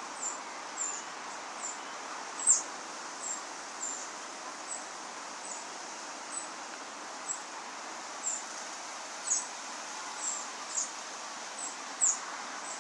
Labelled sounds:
Eurasian Wren (Troglodytes troglodytes)